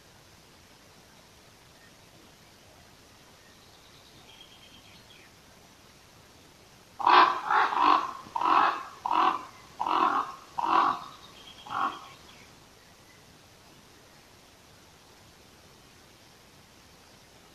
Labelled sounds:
Northern Raven (Corvus corax)
- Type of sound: call